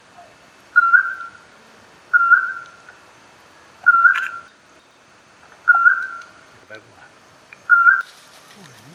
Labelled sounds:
Short-tailed Nighthawk (Lurocalis semitorquatus)
- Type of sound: song
- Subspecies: nattererii
- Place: Setor Samambaia, mata seca, perto da UFG-Agronomia, Goiânia-Goiás, Brazil
- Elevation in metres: 750
- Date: 2019-10-29 18:50